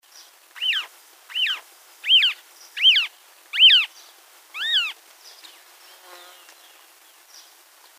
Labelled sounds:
Thick-billed Miner (Geositta crassirostris)
- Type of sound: call
- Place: Lomas de Lachay, Lima, Peru
- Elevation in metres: 100
- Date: 2010-01-22 11:30